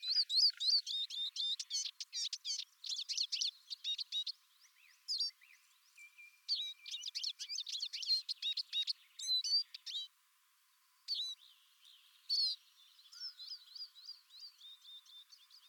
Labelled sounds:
Eurasian Siskin (Spinus spinus)
- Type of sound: song
- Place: Kniptjärn, Falun, Sweden
- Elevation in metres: 240
- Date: 2014-05-17 06:50
- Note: Song of a single bird in the top of a tree close to a large clearing. Warm and sunny weather. The recording has been high pass filtered